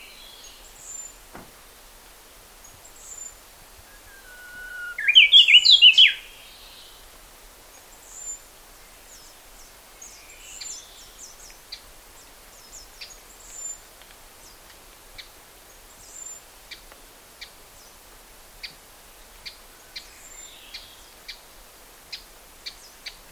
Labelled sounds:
Philippine Bush Warbler (Horornis seebohmi)
- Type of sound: song